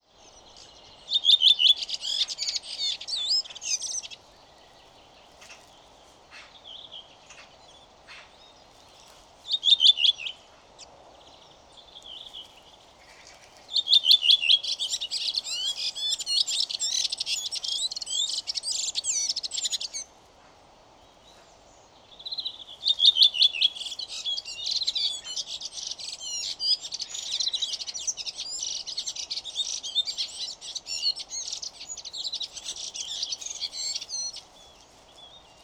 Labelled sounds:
Redwing (Turdus iliacus)
- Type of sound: song
- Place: Baggböle, Umeå, Västerbottens län, Sweden
- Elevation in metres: 10
- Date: 2019-04-25 09:00